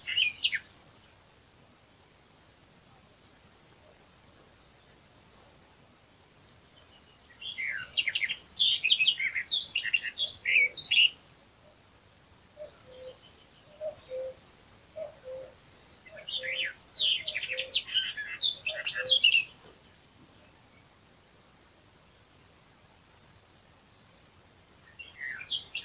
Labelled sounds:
Barred Warbler (Curruca nisoria)
- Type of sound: song